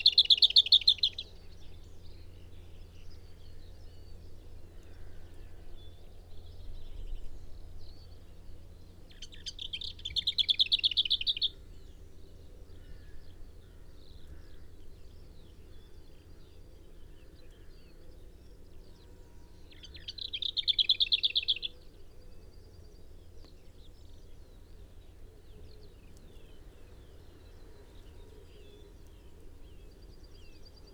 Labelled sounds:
Lesser Whitethroat (Curruca curruca)
- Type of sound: song